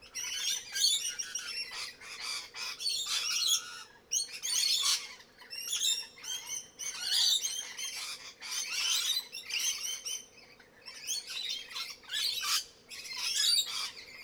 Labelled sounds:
Rainbow Lorikeet (Trichoglossus moluccanus)